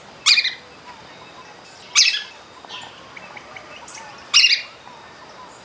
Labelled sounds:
Boat-billed Flycatcher (Megarynchus pitangua)
- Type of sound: call, song
- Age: adult
- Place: Reserva do Setor Sítio de Recreio Caraíbas-Goiânia, Goiás, Brazil
- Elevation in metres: 750
- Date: 2021-03-25 6:34